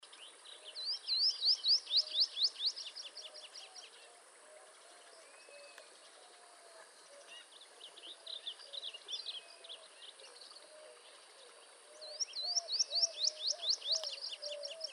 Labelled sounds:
Cinnamon-rumped Seedeater (Sporophila torqueola)
- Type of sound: song
- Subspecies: atriceps
- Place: Las Cabras, Álamos, Sonora, Mexico
- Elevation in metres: 300
- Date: 2018-07-21 07:33
- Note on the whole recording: male perched on exposed 10m dead branch; the bird moved frequently to other exposed perches 10-15m up, so intervals shortened as I followed it at 0:20, 0:52, 1:07, 1:32, and 1:55, spread over a 30-minute period, presumably the same bird that I was trying follow linearly over a 100m; in the last section, over-recorded Tropical Kingbirds in the foreground; quality variable, but good at times